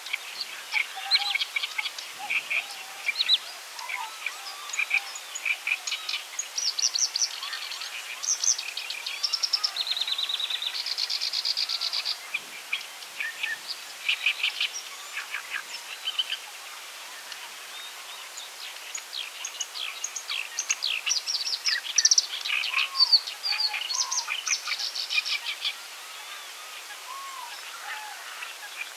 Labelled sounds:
Black-browed Reed Warbler (Acrocephalus bistrigiceps)
- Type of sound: song